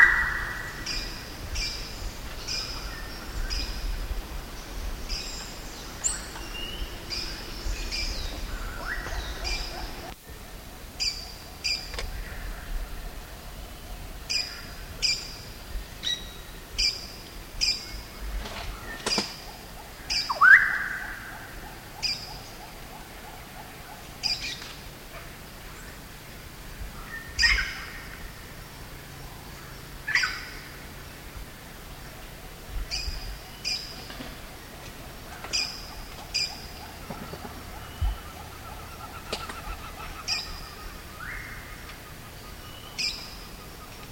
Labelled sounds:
Moluccan Starling (Aplonis mysolensis)
- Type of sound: call